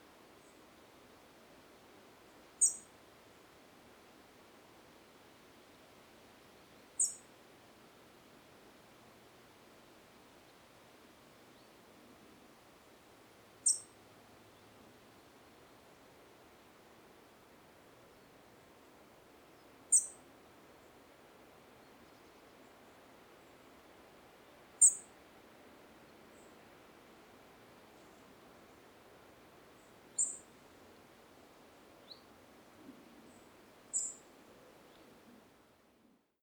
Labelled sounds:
European Robin (Erithacus rubecula)
- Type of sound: call